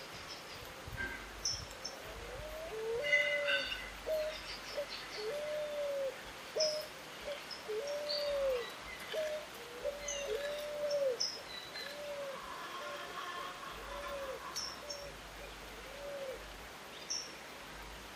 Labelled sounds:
Picazuro Pigeon (Patagioenas picazuro)
- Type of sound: song
- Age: adult
- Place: Cristianópolis, Fazenda Marco Polo - Goiás, Brazil
- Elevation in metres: 800
- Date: 2022-07-08 16:52